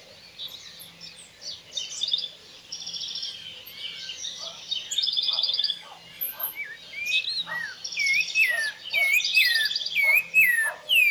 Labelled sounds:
Rufous-bellied Thrush (Turdus rufiventris)
- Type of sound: song